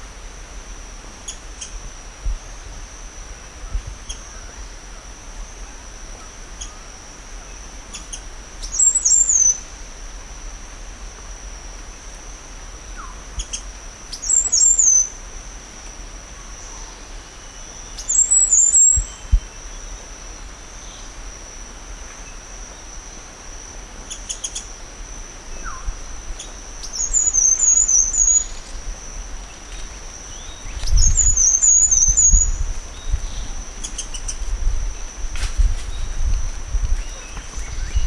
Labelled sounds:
Yellow-breasted Warbler (Phylloscopus montis)